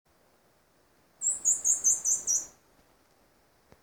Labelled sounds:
Cuban Emerald (Riccordia ricordii)
- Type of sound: song
- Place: Robert's Nursery, Bahamas
- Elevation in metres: 0
- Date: 2014-12-08 07:30